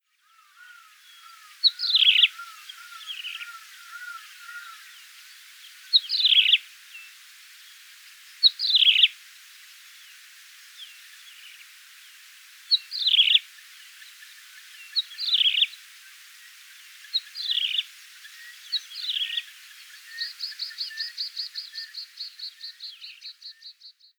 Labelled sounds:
Levaillant's Cisticola (Cisticola tinniens)
- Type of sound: call
- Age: adult
- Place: City of Matlosana, Southern DC, North West, South Africa
- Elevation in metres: 1500
- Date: 2019-11-15 04:30
- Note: Calling from dry reedbed